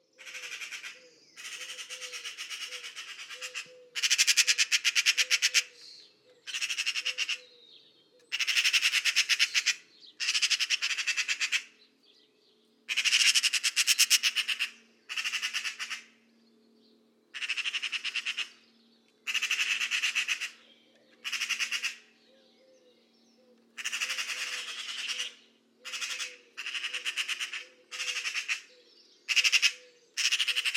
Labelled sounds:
Eurasian Magpie (Pica pica)
- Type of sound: alarm call
- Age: adult
- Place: Billericay, Essex, England, United Kingdom
- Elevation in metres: 50
- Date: 2022-05-22 07:30
- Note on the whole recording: This was two magpies mobbing a cat, most likely a pair of birds as they do breed locally. The birds are moving between small trees, a fence and a house, calling most of the time. This is a suburban area of England